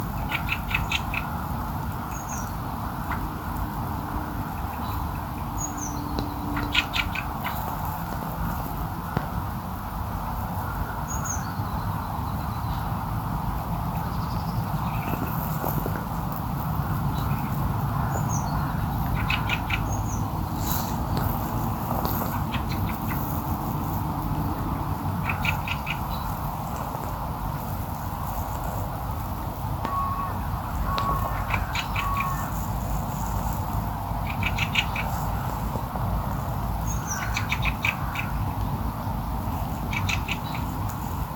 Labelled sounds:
Fieldfare (Turdus pilaris)
- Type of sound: call
- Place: Vremde Don Bosco (near Boechout), Antwerpen, Vlaams Gewest, Belgium
- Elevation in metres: 20
- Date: 2022-01-23